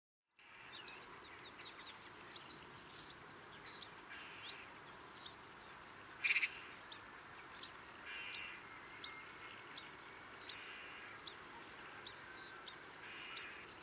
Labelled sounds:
Zitting Cisticola (Cisticola juncidis)
- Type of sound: song
- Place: Uitkerkse polders, West-Vlaanderen, Belgium
- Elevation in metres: 0
- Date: 2020-09-10 08:30